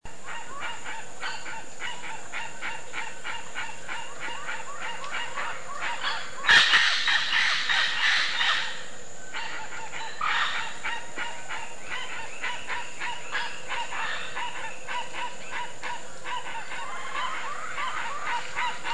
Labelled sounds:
White-crested Guan (Penelope pileata)
- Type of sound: call
- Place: Tucuruí dam, right margin of the lake, state of Pará, Brazil
- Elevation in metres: 40
- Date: 2005-07-14 17:00
- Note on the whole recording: canopy, on land forest